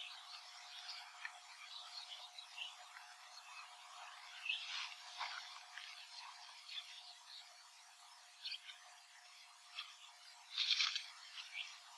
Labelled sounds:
Socotra Warbler (Incana incana)